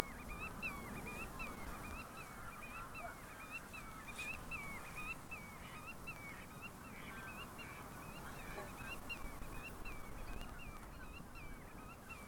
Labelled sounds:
Black-tailed Godwit (Limosa limosa)
- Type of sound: call, song
- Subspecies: limosa
- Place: Amsterdam, Government of Amsterdam, North Holland, Netherlands
- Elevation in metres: 0
- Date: 2024-03-10 14:00